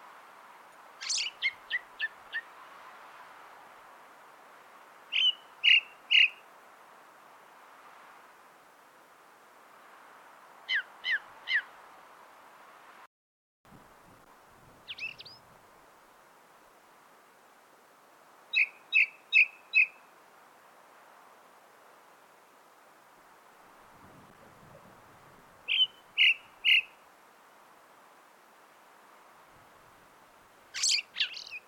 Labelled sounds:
Ring Ouzel (Turdus torquatus)
- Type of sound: song